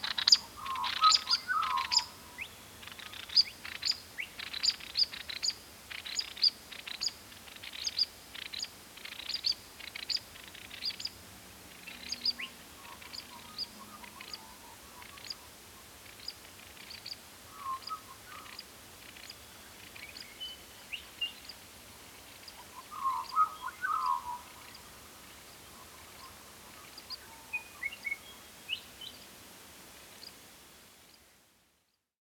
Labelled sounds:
Black-fronted Dotterel (Elseyornis melanops)
- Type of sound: call